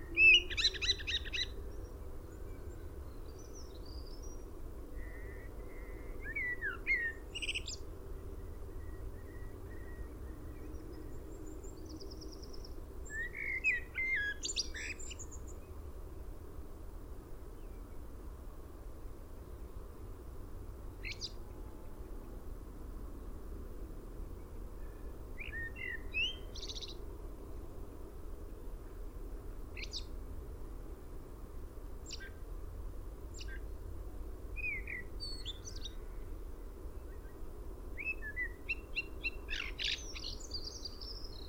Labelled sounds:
Common Blackbird (Turdus merula)